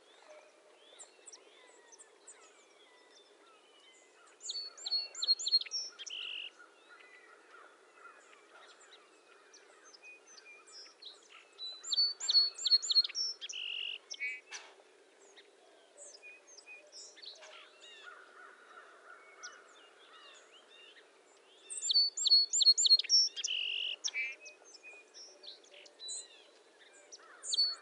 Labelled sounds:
Song Sparrow (Melospiza melodia)
- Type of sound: song